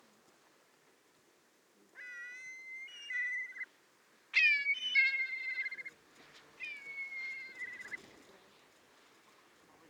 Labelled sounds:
Black Kite (Milvus migrans)
- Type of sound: alarm call, call, flight call
- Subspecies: lineatus
- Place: Chandmani, Khovd, Mongolia
- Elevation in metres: 3000
- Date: 2022-08-27 10:00